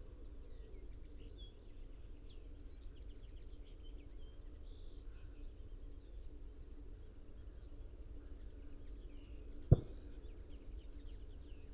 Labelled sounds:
Common Blackbird (Turdus merula)
- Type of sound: song